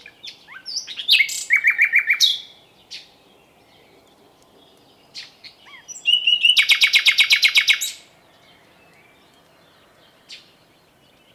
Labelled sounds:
Common Nightingale (Luscinia megarhynchos)
- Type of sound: song